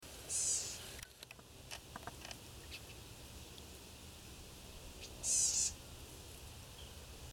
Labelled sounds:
White-lored Gnatcatcher (Polioptila albiloris)
- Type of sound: song
- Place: Managua, Nicaragua
- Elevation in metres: 320
- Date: 2016-07-15 16:30